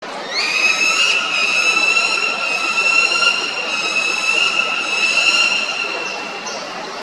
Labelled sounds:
Peregrine Falcon (Falco peregrinus)
- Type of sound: call
- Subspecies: macropus
- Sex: male
- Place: Mount Hypipamee National Park, Upper Barron, Tablelands Regional, Queensland, Australia
- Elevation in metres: 950
- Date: 2022-08-07 09:30
- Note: I was video-taping the female? Peregrine Falcon on the cliff face of the crater, when this extremely loud shriek echoed around the crater walls. After checking online, this sounds almost identical to a "wail" call recorded in Sweden (XC293036). So I'm thinking this is the male? wailing from a tree loudly and is echoing very loudly around the crater walls of Mount Hypipamee. **Post observational analysis of photographs revealed that the female was on the nest, so this call is the adult male